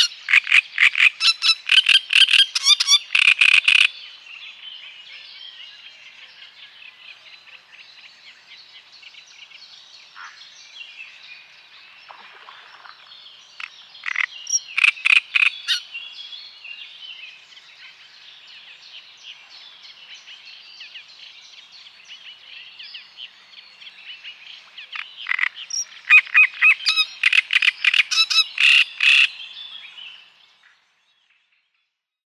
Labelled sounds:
Great Reed Warbler (Acrocephalus arundinaceus)
- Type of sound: song